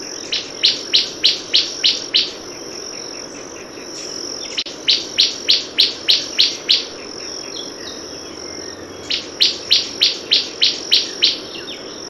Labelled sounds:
Green-backed Camaroptera (Camaroptera brachyura)
- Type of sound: song